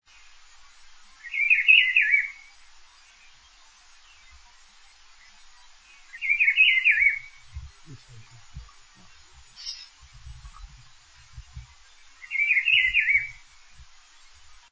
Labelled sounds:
Rufous-browed Peppershrike (Cyclarhis gujanensis)
- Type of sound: song
- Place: Camp Site Sepriato2, Cusco, coordinates-11.49, -72.47, Peru
- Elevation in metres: 400
- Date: 2007-07-20 11:30
- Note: Individual singing along a small stream